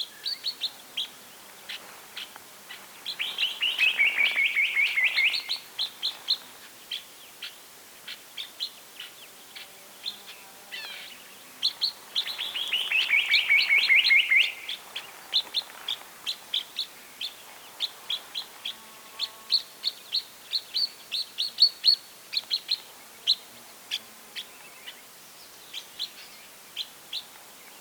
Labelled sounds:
Eastern Rock Nuthatch (Sitta tephronota)